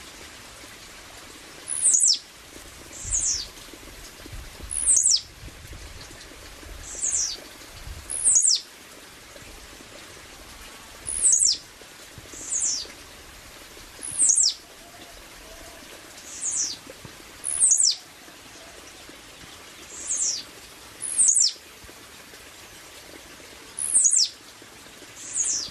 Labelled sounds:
Blue-black Grassquit (Volatinia jacarina)
- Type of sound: song